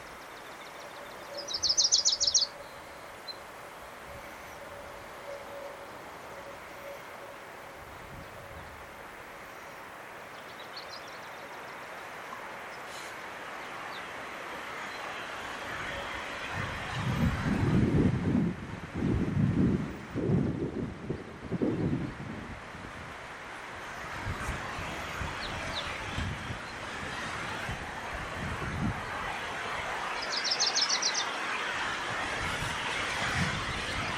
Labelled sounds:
Wilson's Warbler (Cardellina pusilla)
- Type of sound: song
- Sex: male
- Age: adult
- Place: Shields (near Germania), Marquette County, Wisconsin, United States
- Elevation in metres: 240
- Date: 2022-05-16 15:05
- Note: Bird singing from thicket adjacent to meadow